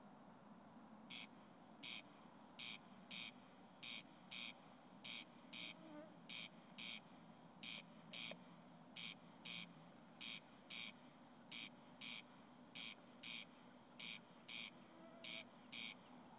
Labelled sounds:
Corn Crake (Crex crex)
- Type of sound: song